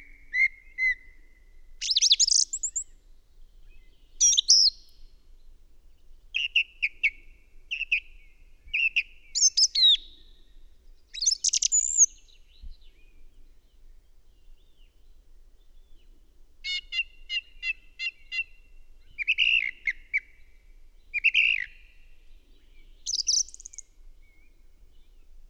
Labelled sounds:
Song Thrush (Turdus philomelos)
- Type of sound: song